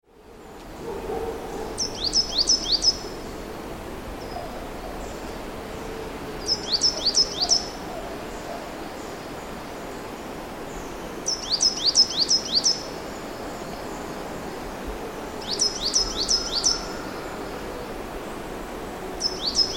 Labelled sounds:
Coal Tit (Periparus ater)
- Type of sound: song
- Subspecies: vieirae
- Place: Sisalde, Ames, A Coruña, Galicia, Spain
- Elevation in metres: 30
- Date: 2022-01-03 11:30